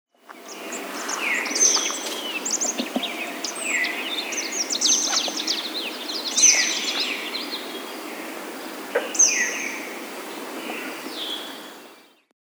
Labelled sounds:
Ovenbird (Seiurus aurocapilla)
- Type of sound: song
- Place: Norwich Township (near Fife Lake), Missaukee County, Michigan, United States
- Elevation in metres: 360
- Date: 2017-06-04 21:00
- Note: Natural song flight at dusk from unseen individual in mixed forest beside Salix stands along slow-flowing stream